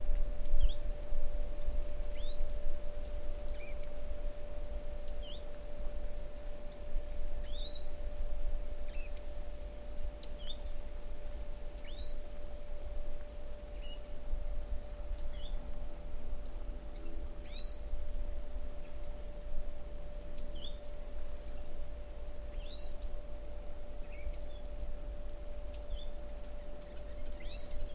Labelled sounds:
Grey-browed Brushfinch (Arremon assimilis)
- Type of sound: song
- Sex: male
- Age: adult
- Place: Floresta de la sabana, Cerros de Torca, La Calera, Cundinamarca, Colombia
- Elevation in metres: 3100
- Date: 2019-07-10 10:40